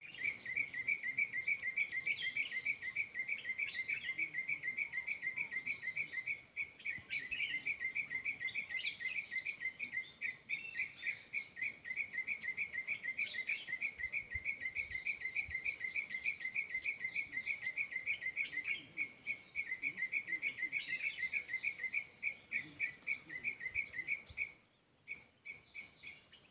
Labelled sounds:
Black-throated Apalis (Apalis jacksoni)
- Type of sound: song
- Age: adult
- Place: Minziro Forest Reserve, Missenyi, Kagera Region, Tanzania
- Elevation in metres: 1300
- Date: 2023-05-24 11:12